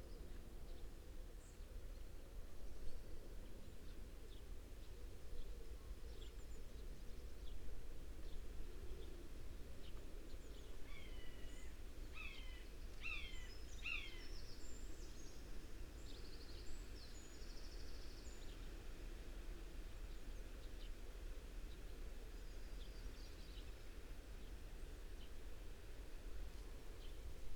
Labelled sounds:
Common Buzzard (Buteo buteo)